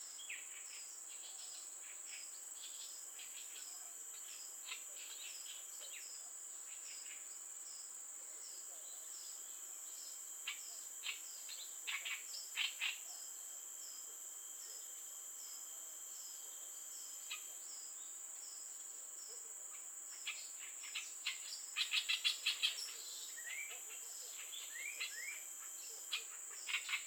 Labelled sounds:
Oriental Reed Warbler (Acrocephalus orientalis)
- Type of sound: song